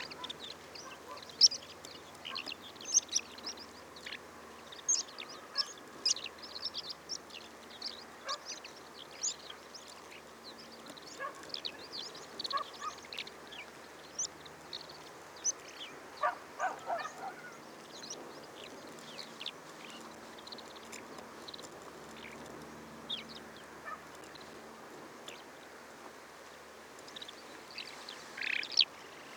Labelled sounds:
Lapland Longspur (Calcarius lapponicus)